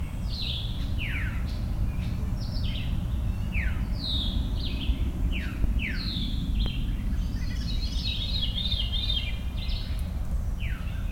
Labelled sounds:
Veery (Catharus fuscescens)
- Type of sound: song
- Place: Great SWamp NWR, Morris County, New Jersey, United States
- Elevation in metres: 70
- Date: 2021-07-05 10:30